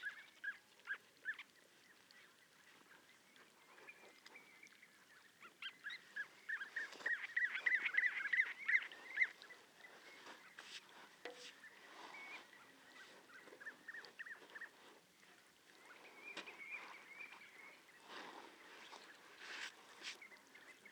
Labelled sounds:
Common Ringed Plover (Charadrius hiaticula)